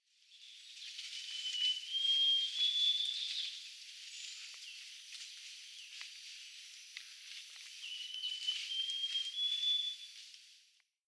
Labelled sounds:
Scaly-crowned Babbler (Malacopteron cinereum)
- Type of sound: song
- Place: nr. Lesan Protection Forest, Kabupaten Berau, Kalimantan Timur, Indonesia
- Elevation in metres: 90
- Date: 2019-07-18 08:30